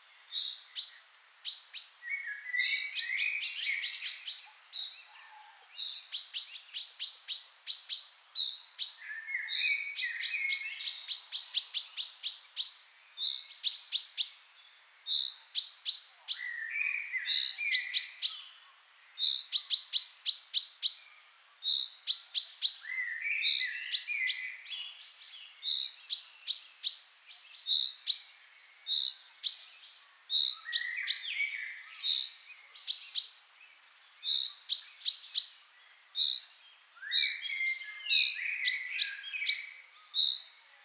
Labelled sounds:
Common Chaffinch (Fringilla coelebs)
- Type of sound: alarm call